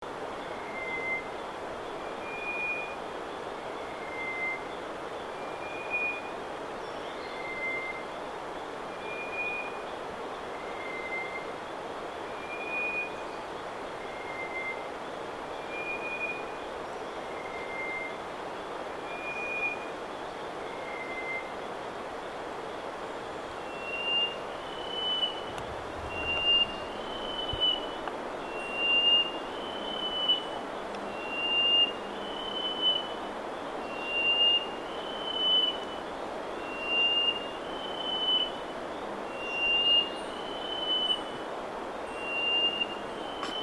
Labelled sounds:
Chestnut-breasted Wren (Cyphorhinus thoracicus)
- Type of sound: song
- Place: La Suiza (SFF Otun/Quimbaya), corregimiento La Florida, Pereira, Risaralda, Colombia
- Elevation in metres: 1900
- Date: 2010-01-29 11:00